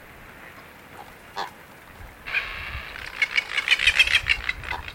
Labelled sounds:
Red-footed Booby (Sula sula)
- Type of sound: call
- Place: Kailua, Honolulu County, Hawaii, United States
- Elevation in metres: 50
- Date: 2014-12-20 17:00
- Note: Recordings from Oahu's only RFBO colony. 1500 birds present. Most pairs were starting to build nests